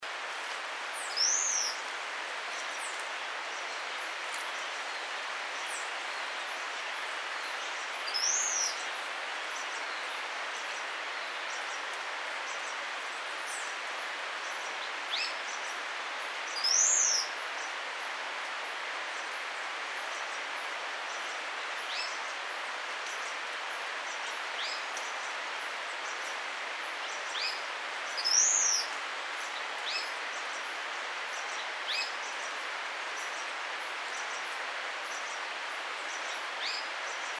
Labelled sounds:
Slaty-backed Chat-Tyrant (Ochthoeca cinnamomeiventris)
- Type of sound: song
- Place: Huancabamba, Piura, Peru
- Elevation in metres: 2300
- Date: 2014-06-12 08:30